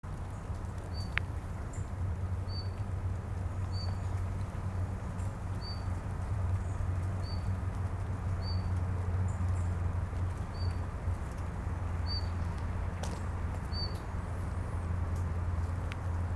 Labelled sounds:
Thrush Nightingale (Luscinia luscinia)
- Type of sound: alarm call
- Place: Cheboksary, gorod Cheboksary, Республика Чувашская - Чувашия, Russian Federation
- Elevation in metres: 190
- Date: 2013-09-24 09:00